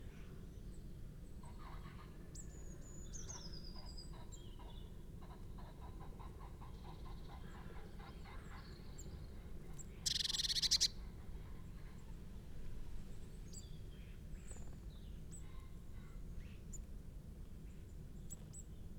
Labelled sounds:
Eurasian Blue Tit (Cyanistes caeruleus)
- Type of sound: call
- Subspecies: obscurus
- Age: adult
- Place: Ryedale District, (near Helperthorpe), North Yorkshire, England, United Kingdom
- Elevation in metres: 80
- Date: 2020-01-12 07:56